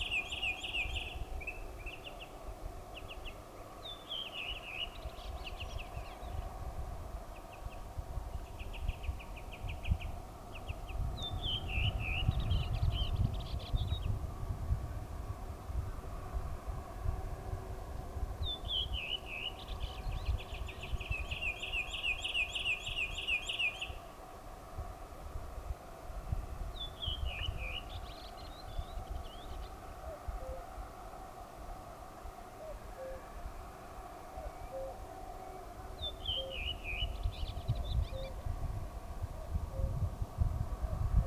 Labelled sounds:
Wood Sandpiper (Tringa glareola)
- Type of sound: song